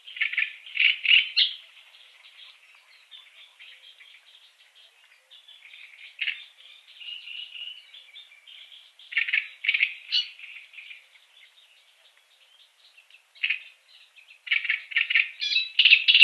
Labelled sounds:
Great Reed Warbler (Acrocephalus arundinaceus)